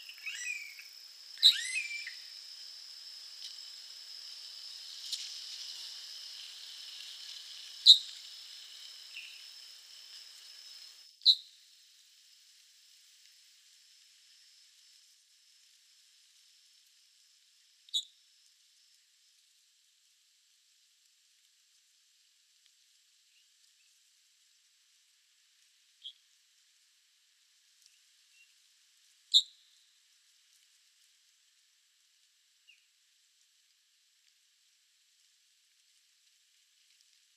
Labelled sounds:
Chalk-browed Mockingbird (Mimus saturninus)
- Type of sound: call